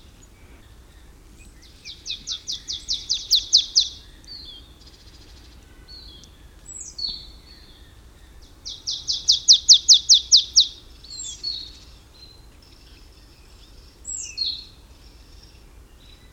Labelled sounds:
Marsh Tit (Poecile palustris)
- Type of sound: song